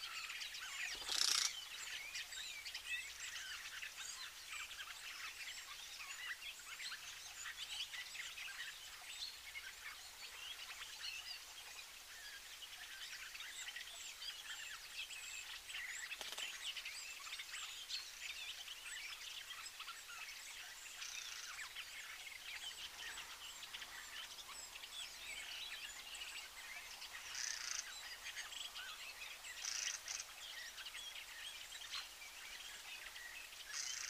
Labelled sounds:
Redwing (Turdus iliacus)